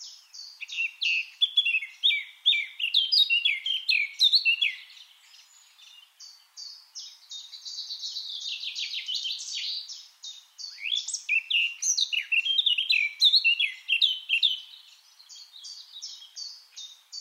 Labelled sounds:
Eurasian Blackcap (Sylvia atricapilla)
- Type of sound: song